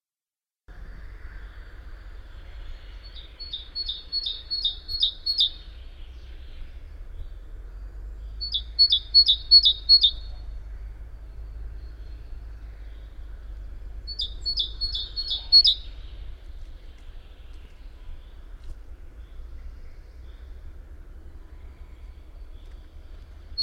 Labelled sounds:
Great Tit (Parus major)
- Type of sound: song
- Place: Lake Wigry, Poland
- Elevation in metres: 150
- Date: 2012-05-04 07:45